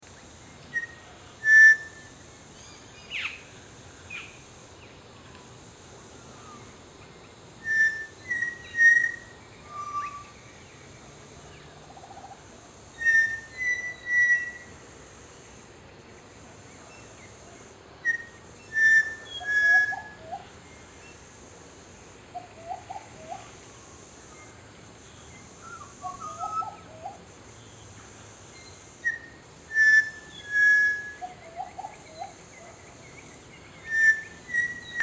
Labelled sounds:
Pied Butcherbird (Cracticus nigrogularis)
- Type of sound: song
- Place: Bilambil Heights, New South Wales, Australia
- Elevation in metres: 0
- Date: 2021-01-22 08:00
- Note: A bird singing in forest along a track